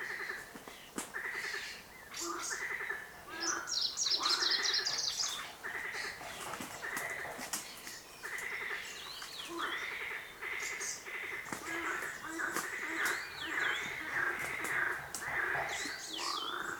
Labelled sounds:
Greenish Warbler (Phylloscopus trochiloides)
- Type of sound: song